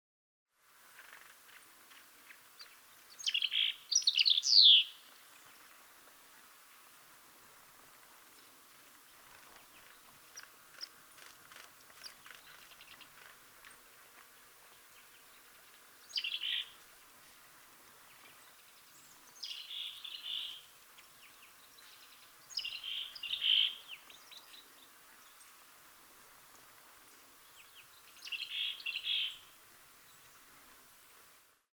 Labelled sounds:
Mexican Chickadee (Poecile sclateri)
- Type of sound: call, flight call
- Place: Road 42D, Chiricahua Mountains, Arizona, United States
- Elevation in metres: 2400
- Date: 2013-03-15 10:54